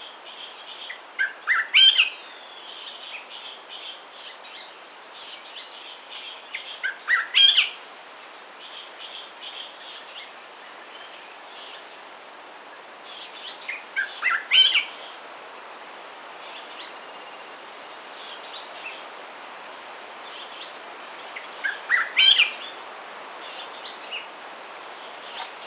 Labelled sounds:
Black-browed Greenbul (Arizelocichla fusciceps)
- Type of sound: song